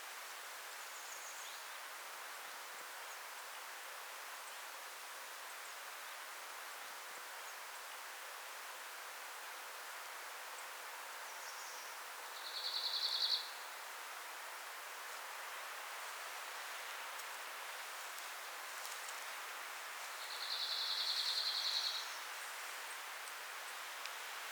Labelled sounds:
Arctic Warbler (Phylloscopus borealis)
- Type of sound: song